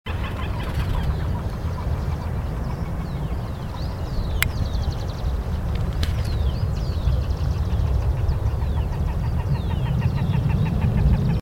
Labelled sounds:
Spot-flanked Gallinule (Porphyriops melanops)
- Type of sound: song
- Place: Humedal Jaboque, ciudad de Bogota, Colombia
- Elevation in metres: 2300
- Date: 2011-10-28 08:00